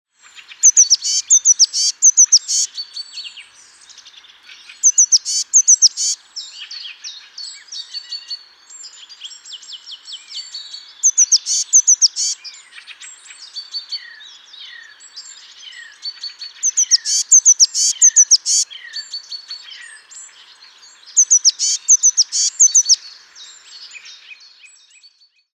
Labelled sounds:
Eurasian Blue Tit (Cyanistes caeruleus)
- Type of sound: song
- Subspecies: caeruleus
- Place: Złotoryja (near Kopacz), Powiat złotoryjski, Dolnośląskie, Poland
- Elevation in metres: 180
- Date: 2022-04-16 16:00